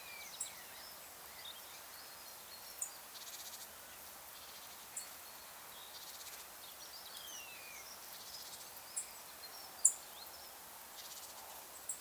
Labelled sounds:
Song Thrush (Turdus philomelos)